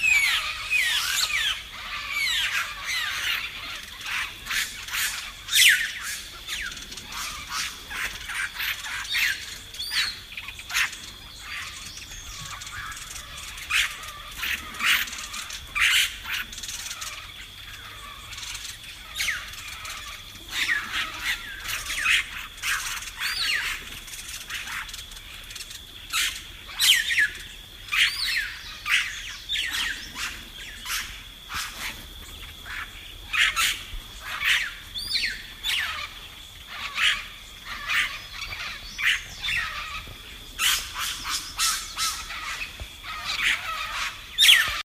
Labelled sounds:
Red-rumped Cacique (Cacicus haemorrhous)
- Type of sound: call